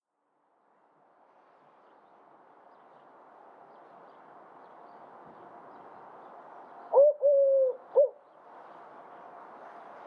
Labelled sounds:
Eurasian Collared Dove (Streptopelia decaocto)
- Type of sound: call, song
- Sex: female, male
- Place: Arnhem, Arnhem, Gelderland, Netherlands
- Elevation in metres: 10
- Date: 2017-03-01 07:30
- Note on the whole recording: Loud and Clear, visiting an occupied nest. Same individuals as in XC357559